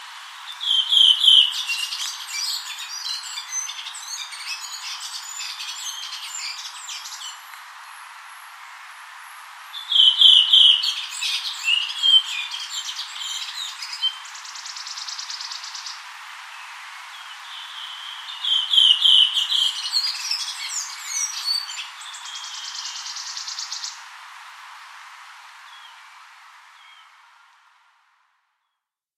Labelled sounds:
Redwing (Turdus iliacus)
- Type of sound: song
- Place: Lahti, Lahti, Päijänne Tavastia, Finland
- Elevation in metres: 80
- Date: 2016-05-26 16:00